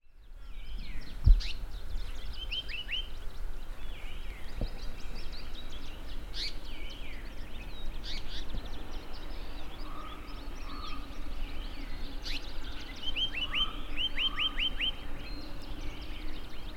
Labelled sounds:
African Paradise Flycatcher (Terpsiphone viridis)
- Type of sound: call, song
- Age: adult
- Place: Al Wahdah Woods, Saudi Arabia
- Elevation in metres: 2400
- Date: 2022-03-31 07:30
- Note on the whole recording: Calls and some sweet, whistling song of one bird, probably a young male (or female) in juniper trees on sunny morning. One of three birds in immediate area, chasing and calling on forest edge